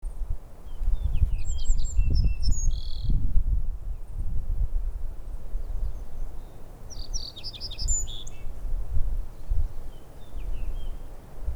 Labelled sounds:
Little Bunting (Emberiza pusilla)
- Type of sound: song
- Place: Surgutsky District, Khanty-Mansiyskiy avtonomnyy okrug, Russian Federation
- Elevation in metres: 80
- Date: 2018-06-02 11:00